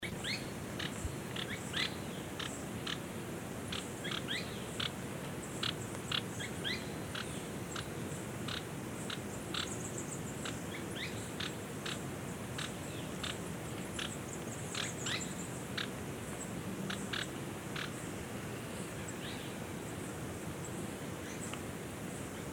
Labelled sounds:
Azara's Spinetail (Synallaxis azarae)
- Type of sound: call, song
- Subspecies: media
- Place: Cotopaxi: Las Palmas, Ecuador
- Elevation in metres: 2300
- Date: 1997-08-28 06:48